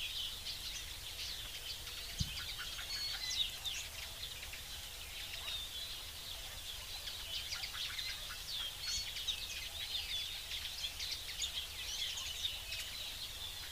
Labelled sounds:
Common Linnet (Linaria cannabina)